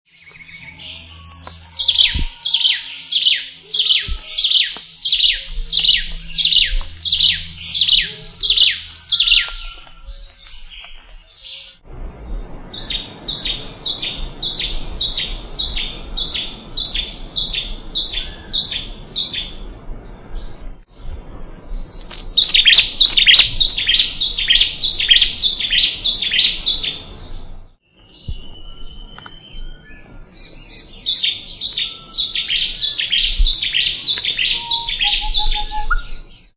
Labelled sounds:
Cabanis's Wren (Cantorchilus modestus)
- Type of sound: song
- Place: Santa Rosa National Park, Costa Rica